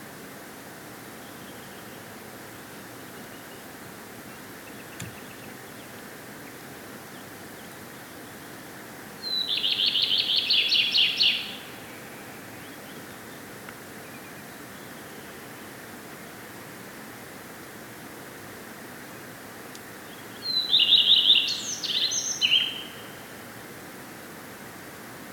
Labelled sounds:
Common Redstart (Phoenicurus phoenicurus)
- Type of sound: song